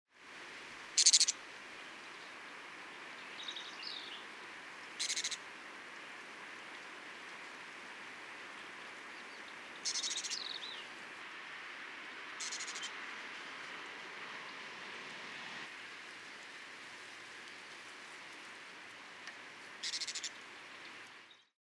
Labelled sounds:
Plain-mantled Tit-Spinetail (Leptasthenura aegithaloides)
- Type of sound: call
- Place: El Yeso road (lower part), Región Metropolitana, Chile
- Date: 2018-11-29 11:30